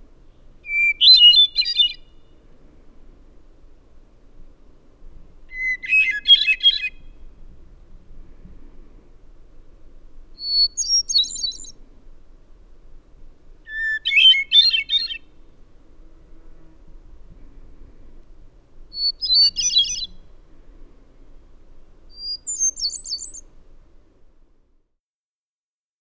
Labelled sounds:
Hermit Thrush (Catharus guttatus)
- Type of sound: song